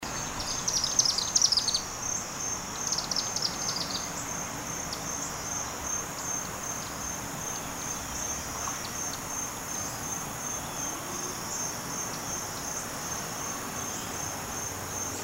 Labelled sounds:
Chimney Swift (Chaetura pelagica)
- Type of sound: call
- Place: Knoxville, Tennessee, United States
- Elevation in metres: 150
- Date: 2011-09-25
- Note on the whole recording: A group of about twenty birds circling and gathering before roosting in a neighbors chimney